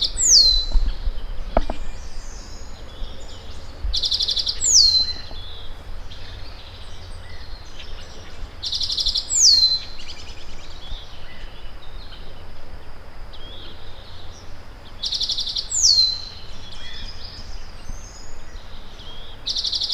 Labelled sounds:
Spotted Towhee (Pipilo maculatus)
- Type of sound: song